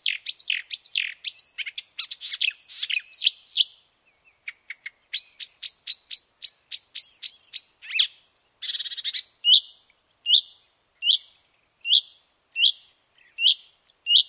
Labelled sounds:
Marsh Warbler (Acrocephalus palustris)